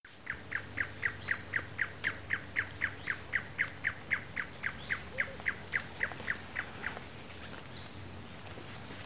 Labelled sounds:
Blackish Tapaculo (Scytalopus latrans)
- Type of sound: song
- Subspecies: latrans
- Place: San Sebastián de La Castellana, municipio El Retiro, departamento de Antioquia, Colombia
- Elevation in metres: 2800
- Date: 2018-05-20 09:32